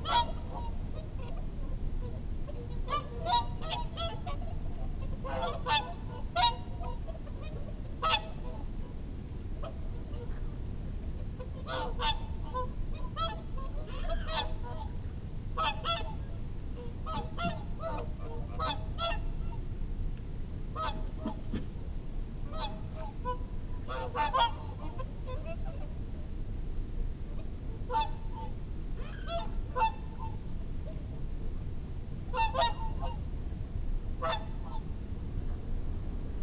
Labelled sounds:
Whooper Swan (Cygnus cygnus)